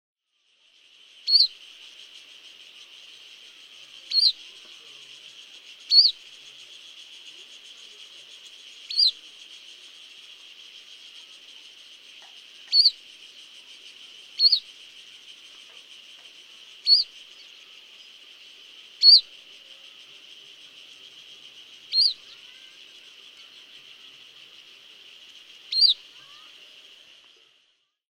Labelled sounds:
Russet Sparrow (Passer cinnamomeus)
- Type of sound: call
- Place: Pangot, Uttarakhand, India
- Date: 2019-04-11 16:30
- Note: Call of female bird